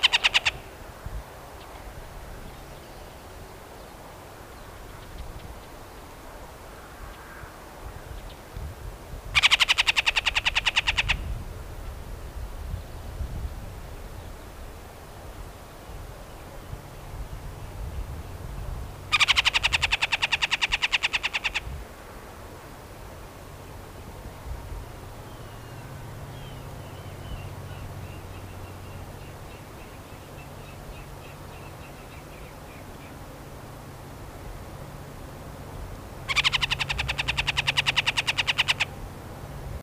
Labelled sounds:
Cinereous Harrier (Circus cinereus)
- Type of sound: alarm call (female)